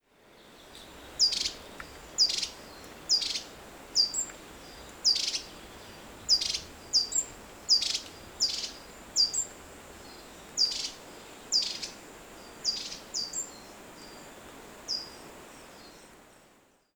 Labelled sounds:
Coal Tit (Periparus ater)
- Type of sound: alarm call
- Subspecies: ledouci
- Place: Ain Soltane, Ghardimaou, Gouvernorat de Jendouba, Tunisia
- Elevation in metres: 900
- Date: 2015-05-15 08:00